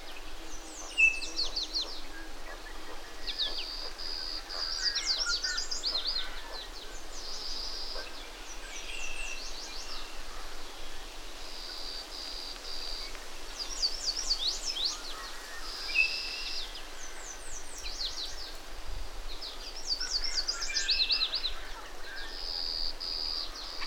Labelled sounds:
Baltimore Oriole (Icterus galbula)
- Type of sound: call